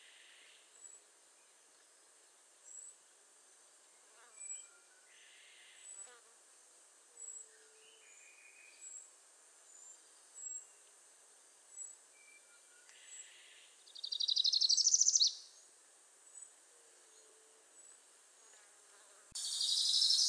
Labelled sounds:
Tropical Parula (Setophaga pitiayumi)
- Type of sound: song